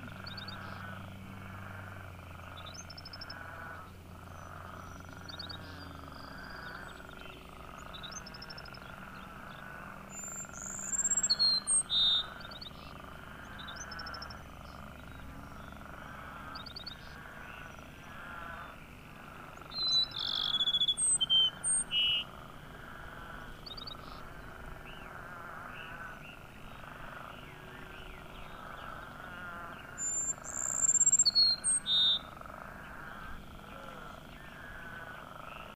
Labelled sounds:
Cassin's Sparrow (Peucaea cassinii)
- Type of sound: song